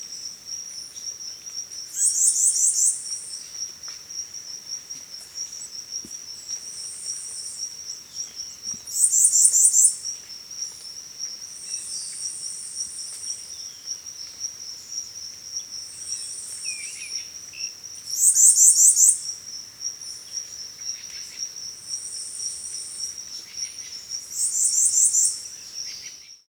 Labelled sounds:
Temminck's Seedeater (Sporophila falcirostris)
- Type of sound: song